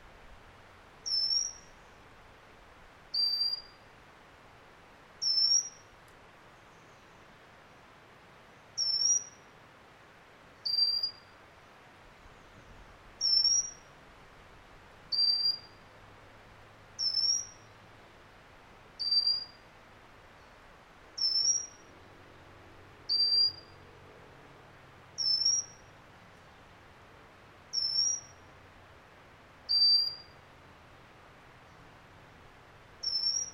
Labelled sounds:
Pygmy Cupwing (Pnoepyga pusilla)
- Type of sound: song